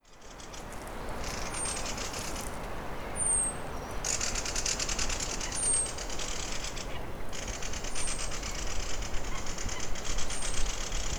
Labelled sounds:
Mistle Thrush (Turdus viscivorus)
- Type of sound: alarm call
- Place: Naturpark Stromberg-Heuchelberg, Baden-Württemberg, Germany
- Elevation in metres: 380
- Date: 2017-04-28 16:47
- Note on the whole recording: Two Mistle Thrushes mobbing a Common Buzzard in treetops, probably close to nest. A patch of Fir trees in mixed forest